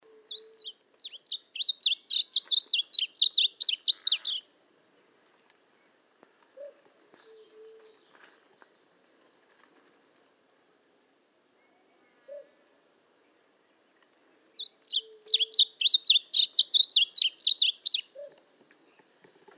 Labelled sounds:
Varied Bunting (Passerina versicolor)
- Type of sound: song
- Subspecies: dickeyae
- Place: Parque La Colorada, Álamos, Sonora, Mexico
- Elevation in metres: 400
- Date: 2018-07-24 18:31